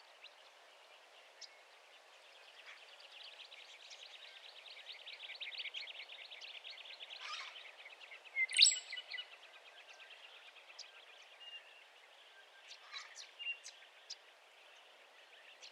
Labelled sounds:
Rufous Songlark (Cincloramphus mathewsi)
- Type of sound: song